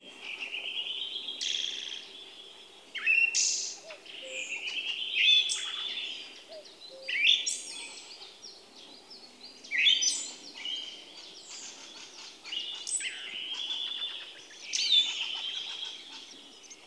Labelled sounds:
Siberian Thrush (Geokichla sibirica)
- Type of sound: song
- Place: Mirnoye, Turukhansky District, Krasnoyarsk Krai, Russian Federation
- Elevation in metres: 20
- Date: 2017-05-31 23:00